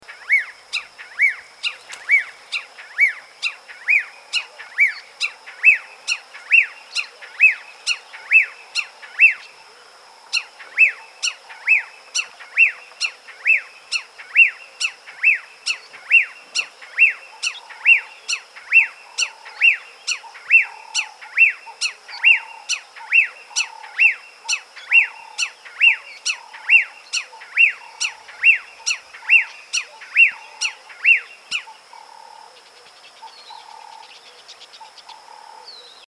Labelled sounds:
Black-backed Puffback (Dryoscopus cubla)
- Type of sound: song
- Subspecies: hamatus
- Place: Tarangire National Park, Tanzania
- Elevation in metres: 1200
- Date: 2017-10-30 07:04